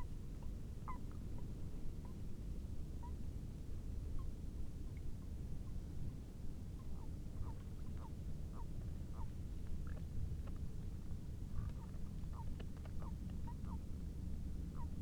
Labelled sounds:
Common Toad (Bufo bufo)
- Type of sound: advertisement call